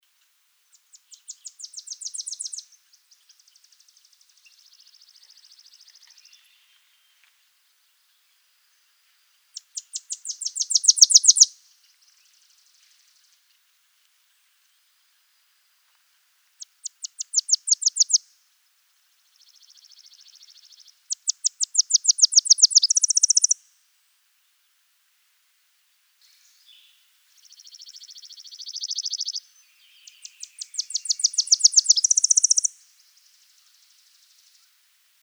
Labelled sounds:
Tennessee Warbler (Leiothlypis peregrina)
- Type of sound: song
- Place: Pipeline Mainline Road, Fort Nelson, British Columbia, Canada
- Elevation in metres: 300
- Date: 2014-06-17 08:11
- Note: Individual No 4 recorded here today; started giving simple, hard trill down in roadside alders, and then flew up to 3/4 height in a larch and gave somewhat more complex songs with two parts